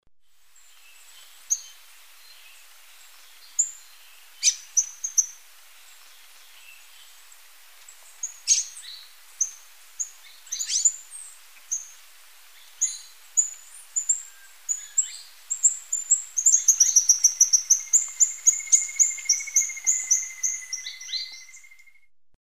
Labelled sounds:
Black-chinned Mountain Tanager (Anisognathus notabilis)
- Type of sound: call, flight call
- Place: Pichincha: Tandayapa ridge 3 km SSW Tandayapa, Ecuador
- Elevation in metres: 1900